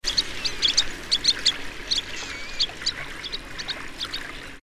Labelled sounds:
Sanderling (Calidris alba)
- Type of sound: flight call
- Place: Gmina Stegna, Nowy Dwór Gdański County, Pomeranian Voivodeship, Poland
- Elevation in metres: 0
- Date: 2015-09-19 14:00
- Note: Flock of 8 birds fling over the Sea